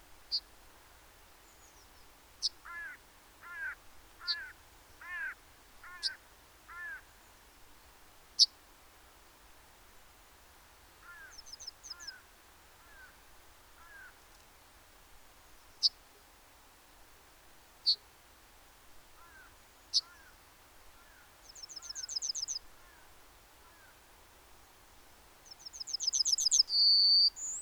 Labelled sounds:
Yellowhammer (Emberiza citrinella)